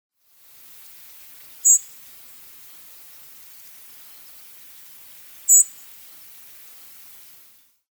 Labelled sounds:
Song Sparrow (Melospiza melodia)
- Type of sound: call
- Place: Bird and Butterfly Garden, Tijuana River Valley Regional Park, San Diego Co, California, United States
- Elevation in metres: 10
- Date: 2022-01-17 07:41